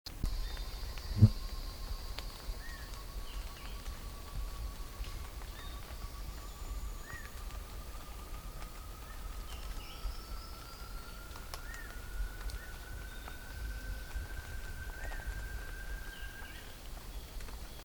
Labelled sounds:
Cryptic Antthrush (Chamaeza meruloides)
- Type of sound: song
- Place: Parque Nacional Itatiaia (Hotel Simon), Rio de Janeiro, Brazil
- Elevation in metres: 1080
- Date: 2004-02-23